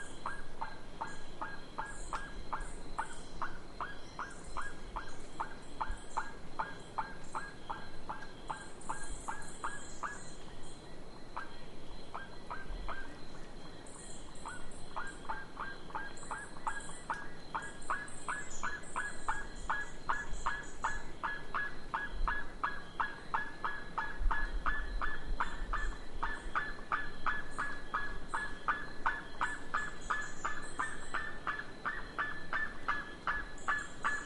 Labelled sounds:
Cauca Guan (Penelope perspicax)
- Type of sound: call